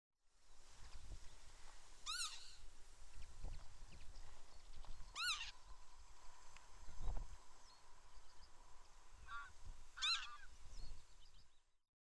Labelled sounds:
Northern Lapwing (Vanellus vanellus)
- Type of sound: alarm call
- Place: Werkendam, Land van Altena, Noord-Brabant, Netherlands
- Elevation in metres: 0
- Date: 2020-05-30 08:00
- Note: fader and high pass filter